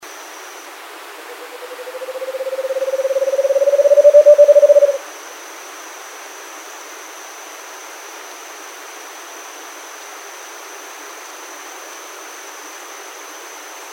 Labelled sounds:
Scaled Antpitta (Grallaria guatimalensis)
- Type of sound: song
- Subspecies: regulus
- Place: Tandayapa Bird Lodge, Tandayapa Valley, Pichincha, Ecuador
- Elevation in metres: 1750
- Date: 2000-11-25 12:00